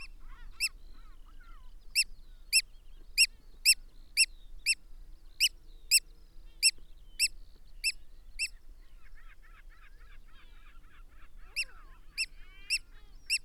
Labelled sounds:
Eurasian Oystercatcher (Haematopus ostralegus)
- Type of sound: call
- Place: Marloes and St. Brides, Pembrokeshire, Wales, United Kingdom
- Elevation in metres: 40
- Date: 2016-05-16 19:45